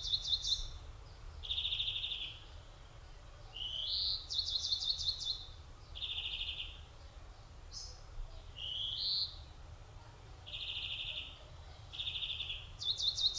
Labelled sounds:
European Greenfinch (Chloris chloris)
- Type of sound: song